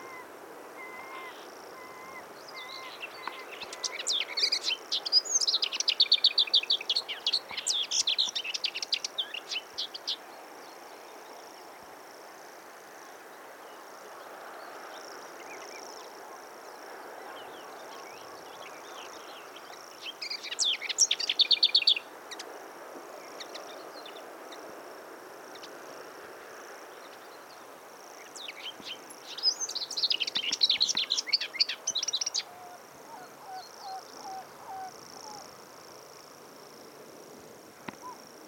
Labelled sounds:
Lesser Whitethroat (Curruca curruca)
- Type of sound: song
- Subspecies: curruca
- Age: adult
- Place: Spurn Point, East Riding of Yorkshire, England, United Kingdom
- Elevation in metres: 10
- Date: 2019-05-18 09:11
- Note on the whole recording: Some more or less crystallised song from a presumed male Lesser Whitethroat interspersed with elements more suggestive of plastic song. High pass filter applied below 1kHz, but still some interference from a distant aeroplane